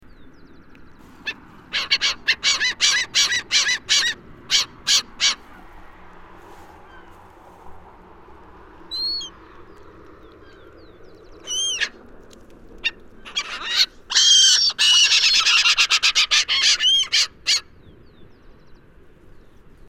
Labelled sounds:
Dolphin Gull (Leucophaeus scoresbii)
- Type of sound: call
- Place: Porvenir, Tierra del Fuego, XII Region, Chile
- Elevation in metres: 0
- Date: 2011-10-25 19:00
- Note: natural vocalization; calls from a group of adult birds, a couple of high-pitched calls from a first cycle bird, then long call from an adult. Some noise from a passing car in the background